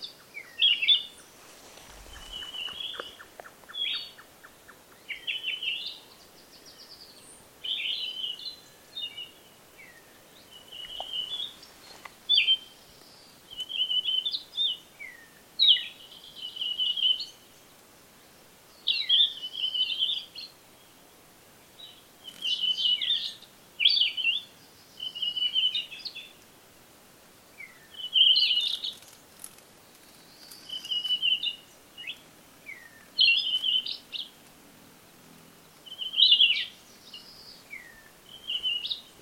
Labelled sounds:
Glossy-black Thrush (Turdus serranus)
- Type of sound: song